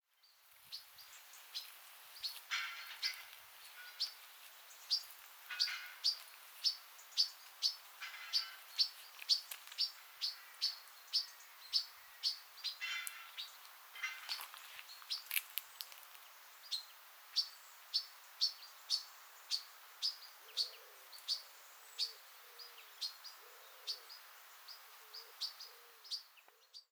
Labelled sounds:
European Pied Flycatcher (Ficedula hypoleuca)
- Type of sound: call
- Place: Arrondissement du Mans (near Coulaines), Sarthe, Pays de la Loire, France
- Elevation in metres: 70
- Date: 2022-09-06 10:30